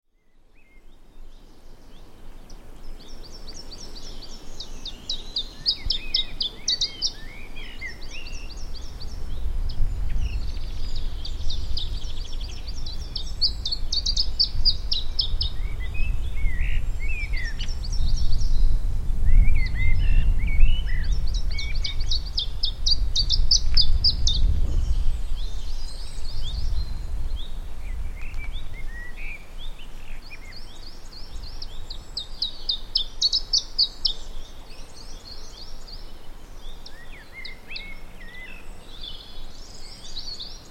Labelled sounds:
Iberian Chiffchaff (Phylloscopus ibericus)
- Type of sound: subsong
- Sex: male
- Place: Sisalde, Ames, A Coruña, Galicia, Spain
- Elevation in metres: 30
- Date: 2021-03-26 08:00
- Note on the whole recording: Plastic song. Incomplete adult song , lacks final notes